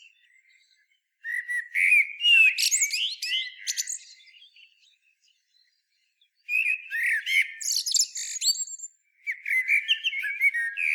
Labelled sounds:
Common Blackbird (Turdus merula)
- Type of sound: song